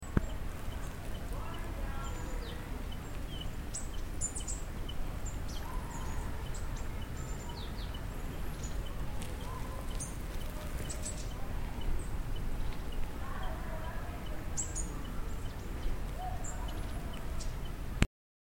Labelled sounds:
Red-headed Bullfinch (Pyrrhula erythrocephala)
- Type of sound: call
- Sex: female, male
- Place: Sarahan, Shimla, Himachal Pradesh, India
- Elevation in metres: 2200
- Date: 2013-01-13 16:00